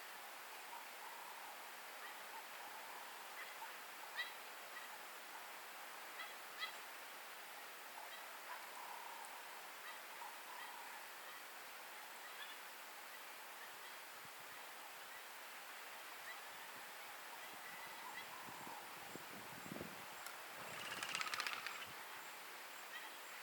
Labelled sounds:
Mocking Cliff Chat (Thamnolaea cinnamomeiventris)